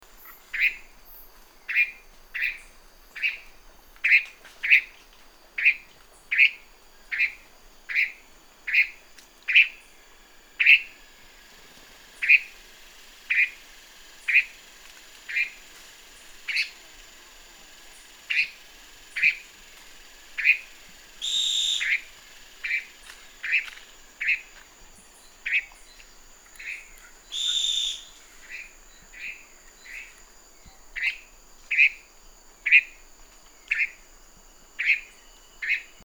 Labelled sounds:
White-breasted Wood Wren (Henicorhina leucosticta)
- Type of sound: call
- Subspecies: hauxwelli
- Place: Wildsumaco, 5km NW Guagua Sumaco, Napo, Ecuador
- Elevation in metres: 1300
- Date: 2011-01-27 10:50
- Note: natural vocalization; calls from an unseen bird